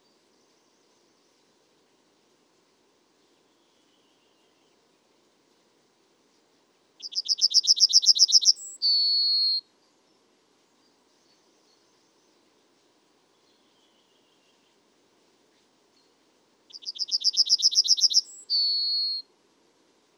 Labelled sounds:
Yellowhammer (Emberiza citrinella)
- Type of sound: song